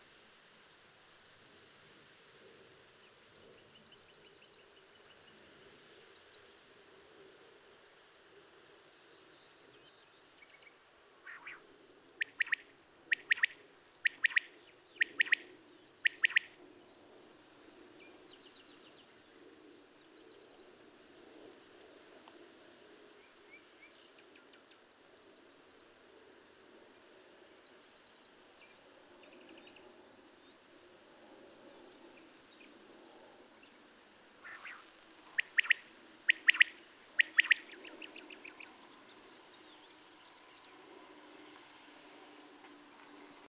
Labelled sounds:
Common Quail (Coturnix coturnix)
- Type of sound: song